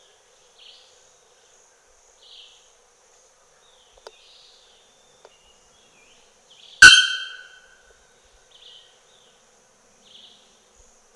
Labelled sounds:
Bare-throated Bellbird (Procnias nudicollis)
- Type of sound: song